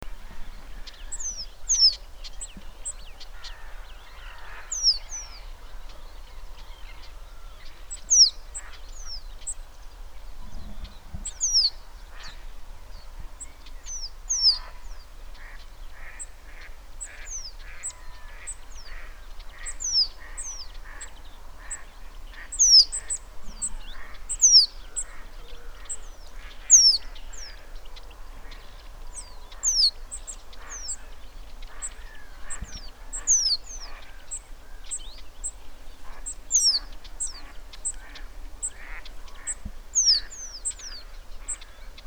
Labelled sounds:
Common Reed Bunting (Emberiza schoeniclus)
- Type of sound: call
- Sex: female
- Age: adult, nestling
- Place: Riguldi / Rickul, Lääne-Nigula Parish, Lääne maakond, Estonia
- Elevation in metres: 0
- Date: 2019-07-12 07:00
- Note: Adult and fledgling